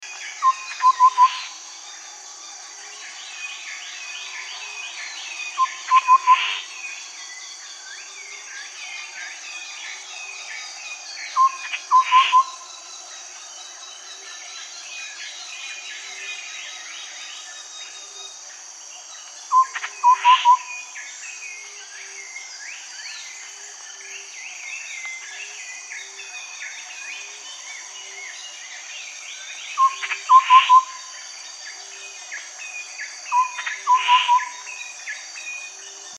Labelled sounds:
Fluffy-backed Tit-Babbler (Macronus ptilosus)
- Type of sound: call
- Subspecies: ptilosus
- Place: Taman Negara: Merapoh entrance road, Pahang, Malaysia
- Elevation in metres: 180
- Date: 2016-08-23 07:59